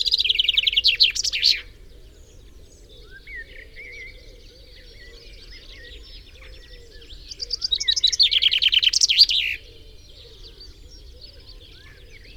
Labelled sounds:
Common Chaffinch (Fringilla coelebs)
- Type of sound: song